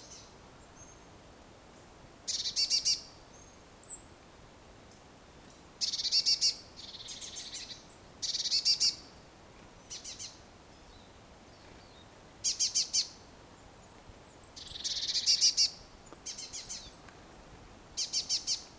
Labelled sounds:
Eurasian Blue Tit (Cyanistes caeruleus)